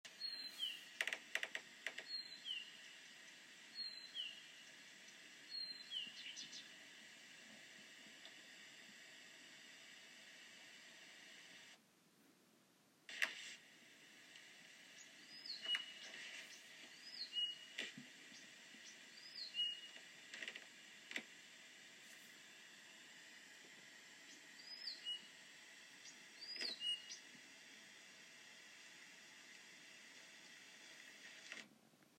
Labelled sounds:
Blyth's Reed Warbler (Acrocephalus dumetorum)
- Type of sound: song
- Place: Brog (near Brok), Tjörn Municipality, Västra Götalands län, Sweden
- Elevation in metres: 10
- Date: 2021-06-06 23:45